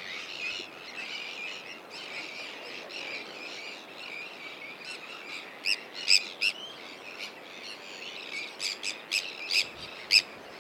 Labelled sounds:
Sandwich Tern (Thalasseus sandvicensis)
- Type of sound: call